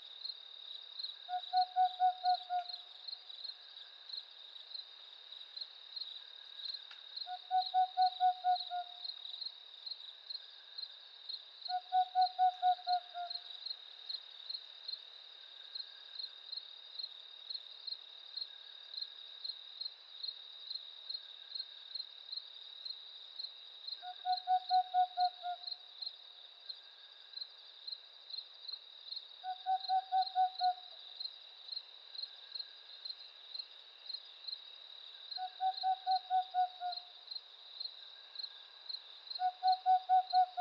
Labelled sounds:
Whiskered Screech Owl (Megascops trichopsis)
- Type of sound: song